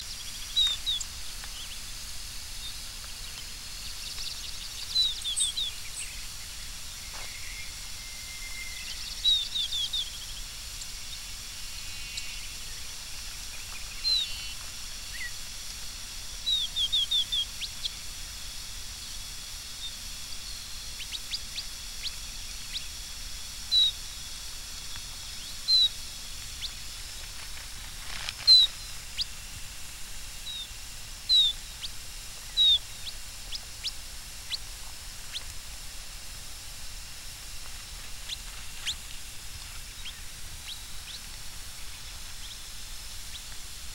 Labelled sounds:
Stripe-tailed Yellow Finch (Sicalis citrina)
- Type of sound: call
- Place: Serra da Canastra, Minas Gerais, Brazil
- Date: 2004-08-03 07:00
- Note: ID certainty 80%. (Archiv. tape 329 side B track 30 seq. A)